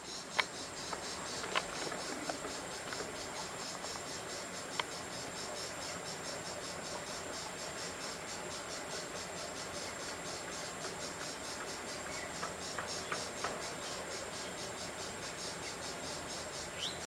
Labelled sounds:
Brown Shrike (Lanius cristatus)
- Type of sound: call
- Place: Durgapur, Bardhaman, West Bengal, India
- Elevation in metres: 80
- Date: 2013-03-21 16:30
- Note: Equipment: Canon Powershot SX 150 IS